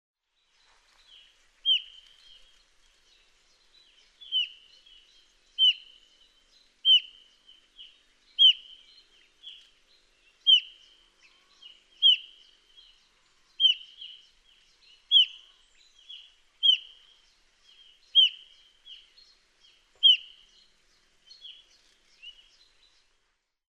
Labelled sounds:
Guatemalan Tyrannulet (Zimmerius vilissimus)
- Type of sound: call
- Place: Rey Tepepul, Sololá, Guatemala
- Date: 2024-02-12 07:00